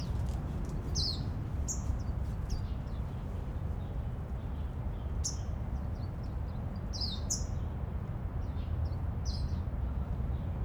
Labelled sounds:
Arctic Warbler (Phylloscopus borealis)
- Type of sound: call
- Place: Weiwoying Park, Kaohsiung, Taiwan
- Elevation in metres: 10
- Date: 2018-02-17 10:04